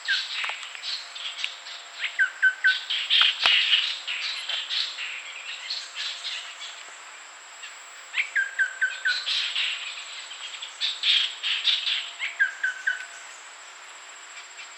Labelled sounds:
Pin-striped Tit-Babbler (Mixornis gularis)
- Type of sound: call